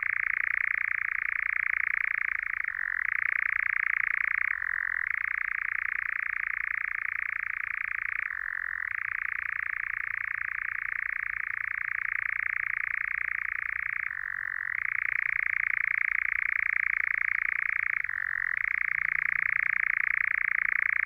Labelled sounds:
European Nightjar (Caprimulgus europaeus)
- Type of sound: song